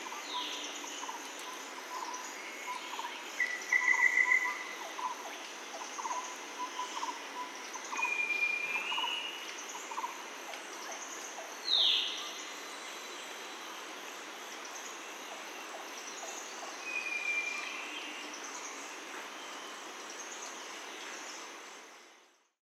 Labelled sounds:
Marbled Wren-Babbler (Turdinus marmoratus)
- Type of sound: song